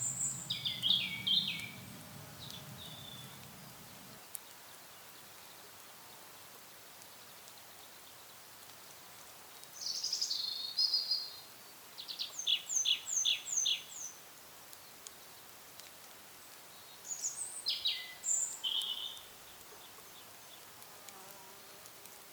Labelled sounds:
Tree Pipit (Anthus trivialis)
- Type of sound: song